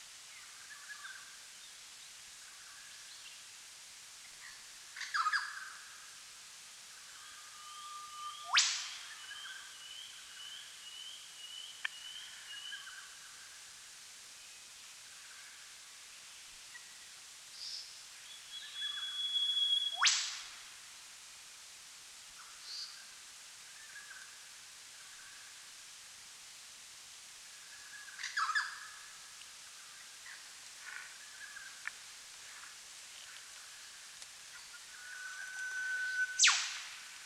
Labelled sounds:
Eastern Whipbird (Psophodes olivaceus)
- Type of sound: song